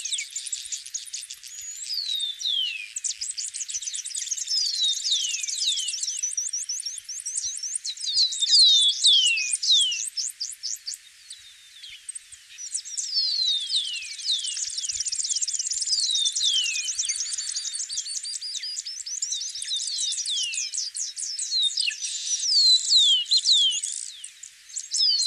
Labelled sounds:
Grassland Yellow Finch (Sicalis luteola)
- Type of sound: song